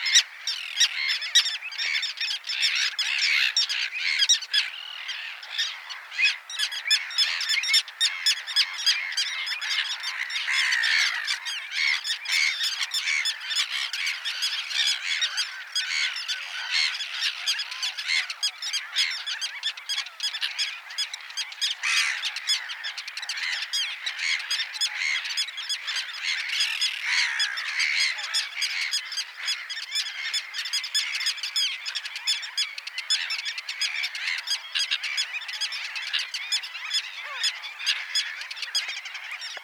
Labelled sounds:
Common Tern (Sterna hirundo)